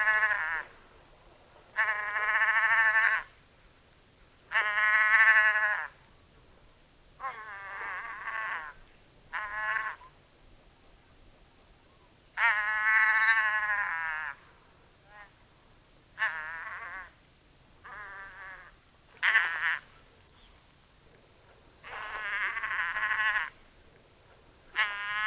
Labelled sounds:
Emperor Goose (Anser canagicus)
- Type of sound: call